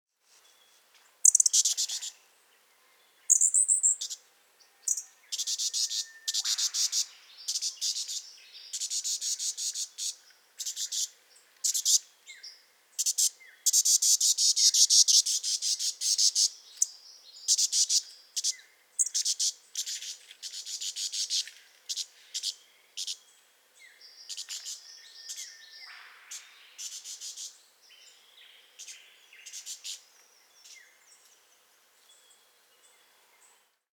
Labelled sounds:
White-browed Scrubwren (Sericornis frontalis)
- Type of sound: call
- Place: Mount Royal National Park, New South Wales, Australia
- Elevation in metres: 850
- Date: 2019-07-27 08:30
- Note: Scolding calls